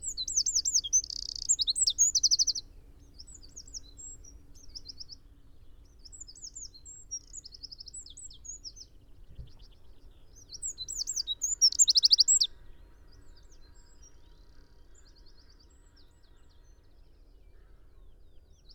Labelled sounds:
Eurasian Wren (Troglodytes troglodytes)
- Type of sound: song
- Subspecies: troglodytes
- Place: Ryedale District (near Helperthorpe), North Yorkshire, England, United Kingdom
- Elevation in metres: 90
- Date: 2018-03-13 06:42